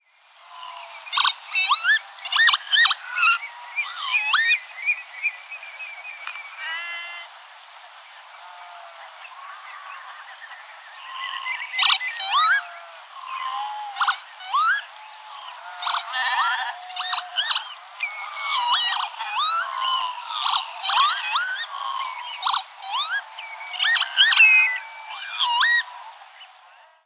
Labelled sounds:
Northern Lapwing (Vanellus vanellus)
- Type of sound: call
- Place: Helmsand, Elpersbüttel, Dithmarschen, Germany
- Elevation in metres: 1
- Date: 2011-05-06